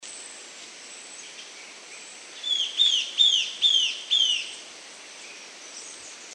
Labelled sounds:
Dusky-capped Woodcreeper (Lepidocolaptes fuscicapillus)
- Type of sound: song
- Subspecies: fuscicapillus
- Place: Rio Juruena, Parque Nacional do Juruena, Apiacás, Mato Grosso, Brazil
- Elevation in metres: 130
- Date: 2008-03-04 12:25
- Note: DCB 613-3